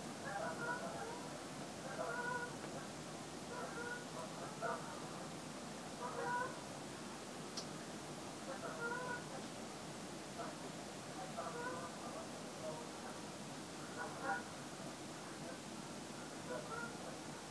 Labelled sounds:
Canada Goose (Branta canadensis)